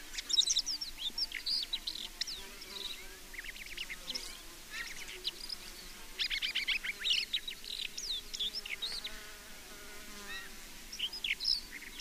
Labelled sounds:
Red-tailed Shrike (Lanius phoenicuroides)
- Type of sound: song